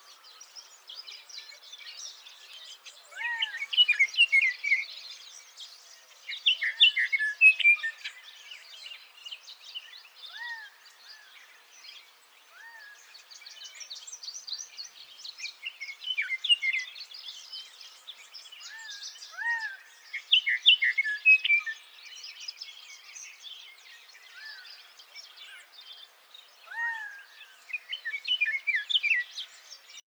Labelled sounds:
Scott's Oriole (Icterus parisorum)